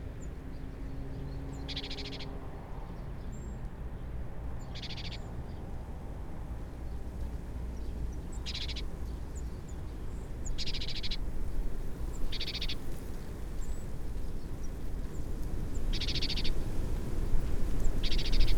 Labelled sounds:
Great Tit (Parus major)
- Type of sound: call